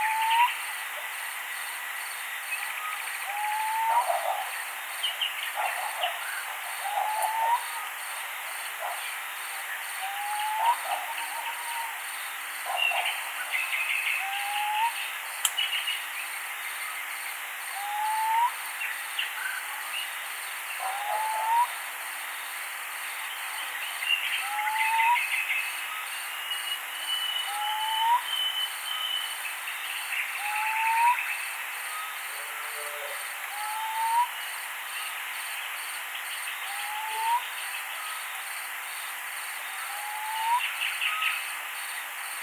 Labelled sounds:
Little Owl (Athene noctua)